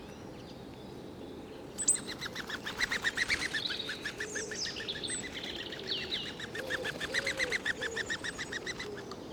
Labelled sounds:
Stock Dove (Columba oenas)
- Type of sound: wing beats
- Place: Marly-le-Roi, Yvelines, Île-de-France, France
- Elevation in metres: 130
- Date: 2018-03-17 09:00